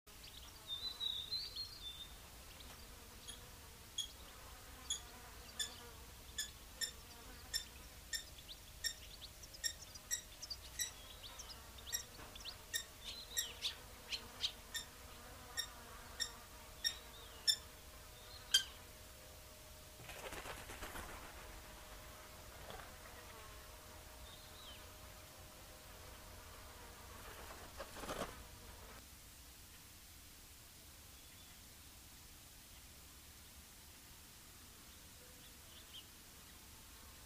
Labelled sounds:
Common Kestrel (Falco tinnunculus)
- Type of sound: call, flight call
- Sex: female, male
- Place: la lantejuela, sevilla, andalucía, Spain
- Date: 2016-04-07
- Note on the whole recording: Dos parejas de cernícalos vulgares en un cortijo avandonado y semiderrumbado. Una suena más lejana y otra cerca. En estos cortijos hay varios nidos dispersos de la especie. Este viejo caserón está rodeado de tierras de olivos, valdíos, trigales, algún arroyo y más lejos alguna laguna